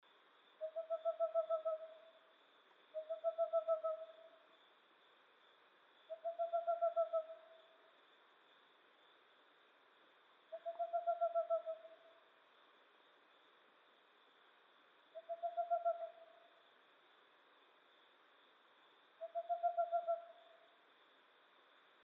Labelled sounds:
Whiskered Screech Owl (Megascops trichopsis)
- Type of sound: song
- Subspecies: aspersus
- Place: Rucker Canyon, Chiricahua Mountains, United States
- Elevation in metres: 1800
- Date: 2015-05-30 19:59
- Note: same bird (3rd recording), a little more normal spacing, but it shut up quickly; heavily filtered, as with all owl recordings this evening